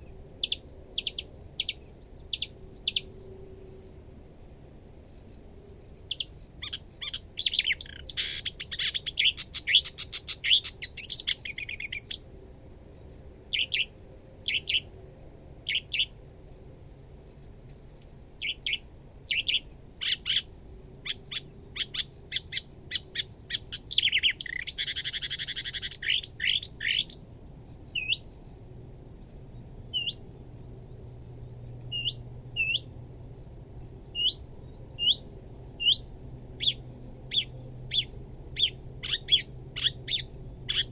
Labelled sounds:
Marsh Warbler (Acrocephalus palustris)
- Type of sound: song